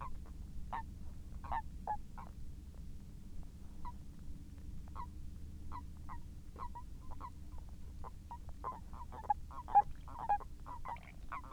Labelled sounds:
Common Toad (Bufo bufo)
- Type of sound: advertisement call